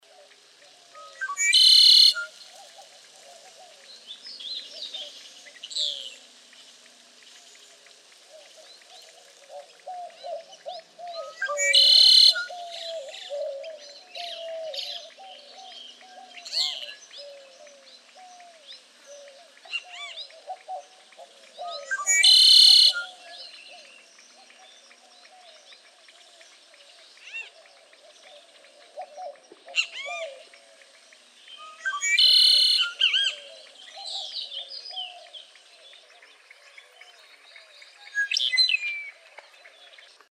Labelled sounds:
Red-winged Blackbird (Agelaius phoeniceus)
- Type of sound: song
- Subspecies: sonoriensis
- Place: Los Hornos, Cajeme, Sonora, Mexico
- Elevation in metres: 40
- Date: 2018-05-08 18:34
- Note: interval shortened at 0:36; in same dense cattail area, but not necessarily the same bird; not seen